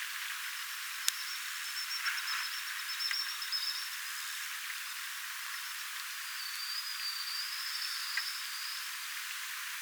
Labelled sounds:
Common Sandpiper (Actitis hypoleucos)
- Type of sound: call
- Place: Baikal Ringing Station, Tankhoy, Irkutsk, Russian Federation
- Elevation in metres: 440
- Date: 2018-05-23 15:27